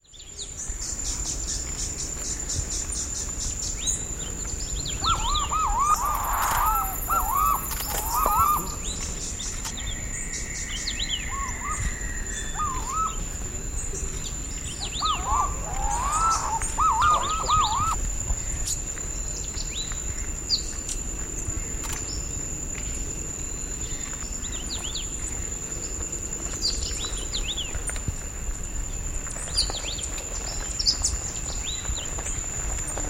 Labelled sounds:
Purple-throated Fruitcrow (Querula purpurata)
- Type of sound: call
- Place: Rio Grande forest reserve, Bolívar, Venezuela
- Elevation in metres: 160
- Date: 2015-02-05 00:00